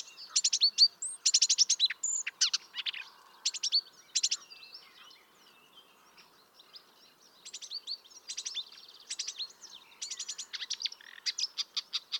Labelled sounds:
Marsh Warbler (Acrocephalus palustris)
- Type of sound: song